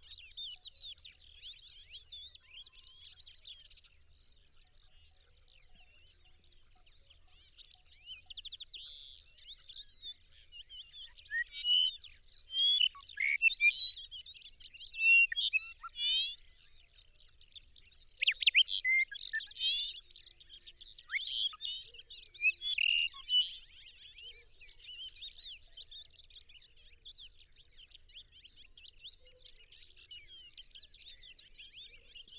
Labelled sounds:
Dupont's Lark (Chersophilus duponti)
- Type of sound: song